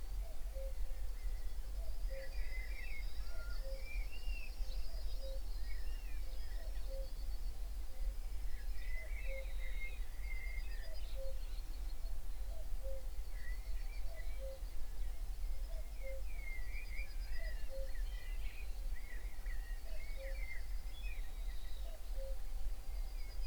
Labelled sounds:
Common Cuckoo (Cuculus canorus)
- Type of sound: dawn song
- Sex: male
- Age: adult
- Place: Kristinelund, Mörbylånga Municipality, Kalmar län, Sweden
- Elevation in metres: 20
- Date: 2022-05-16 03:41